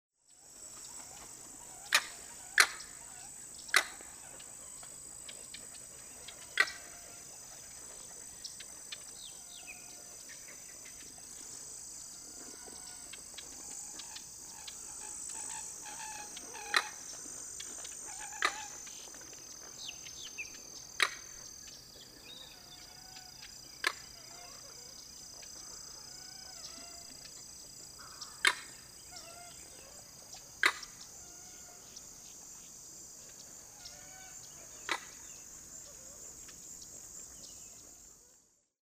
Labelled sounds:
Limpkin (Aramus guarauna)
- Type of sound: call
- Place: Orlando Wetlands, Christmas, Orange County, Florida, United States
- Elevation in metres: 0
- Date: 2018-12-16 09:24